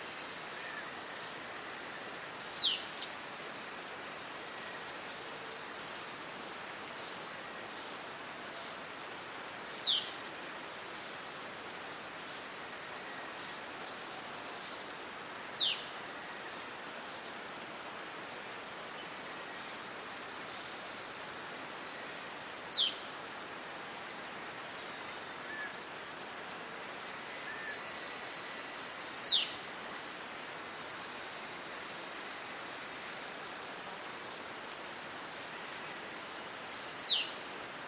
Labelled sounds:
Greenish Elaenia (Myiopagis viridicata)
- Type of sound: call